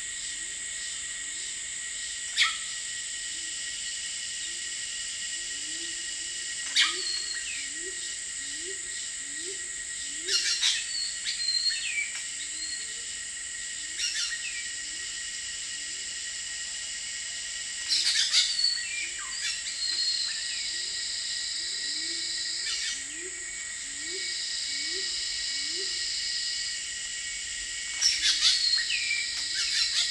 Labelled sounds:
Tooth-billed Bowerbird (Scenopoeetes dentirostris)